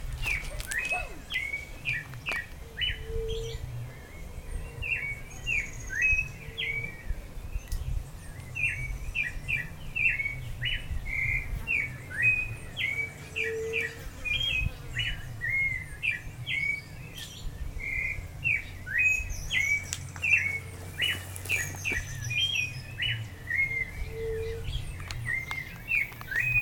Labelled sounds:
White-tipped Dove (Leptotila verreauxi)
- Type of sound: call
- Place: Rio Negro Near San Vito, Costa Rica
- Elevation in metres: 1000
- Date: 2018-03-05 11:30